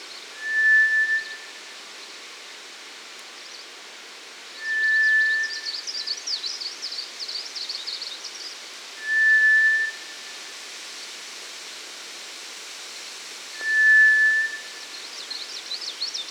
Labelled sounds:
White's Thrush (Zoothera aurea)
- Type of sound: song